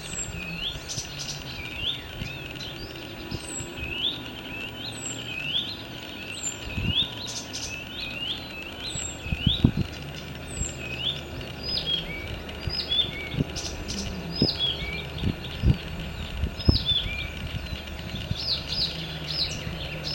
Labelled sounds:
Blyth's Reed Warbler (Acrocephalus dumetorum)
- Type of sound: song